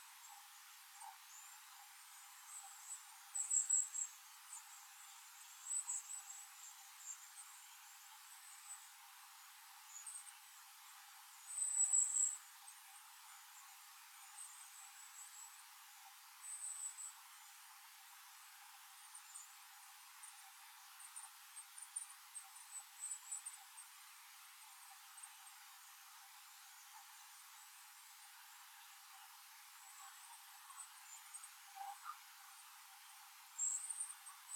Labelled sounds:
Long-tailed Tit (Aegithalos caudatus)
- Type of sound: call